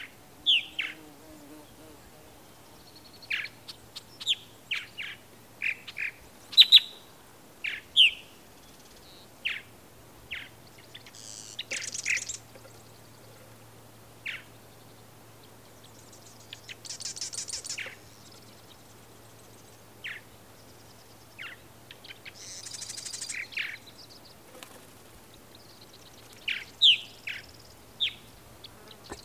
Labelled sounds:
Purple Martin (Progne subis)